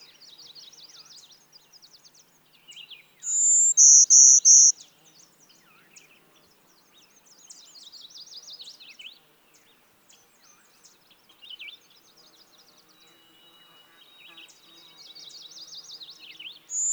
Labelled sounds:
Golden-winged Warbler (Vermivora chrysoptera)
- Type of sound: song